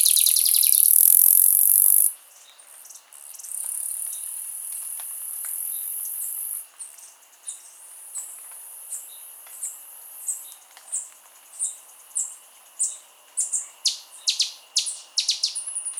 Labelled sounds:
Common Bush Tanager (Chlorospingus flavopectus)
- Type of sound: song